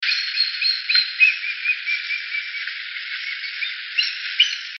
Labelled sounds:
Common Black Hawk (Buteogallus anthracinus)
- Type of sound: song
- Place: Bahía Jiquilisco-Cantón Salinas de Sisiguayo, El Salvador
- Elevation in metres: 6
- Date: 2014-01-11 13:30